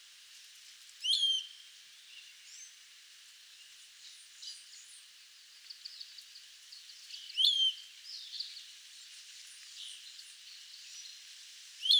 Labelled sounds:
Piratic Flycatcher (Legatus leucophaius)
- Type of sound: song